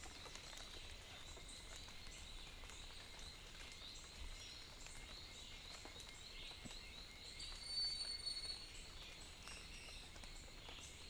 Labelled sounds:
Broad-winged Hawk (Buteo platypterus)
- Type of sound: call